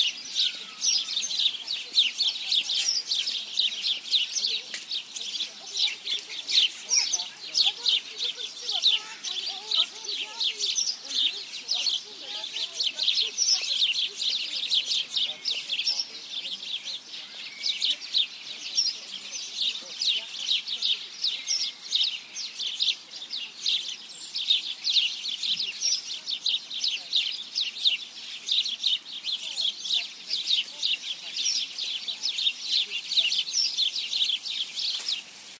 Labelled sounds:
House Sparrow (Passer domesticus)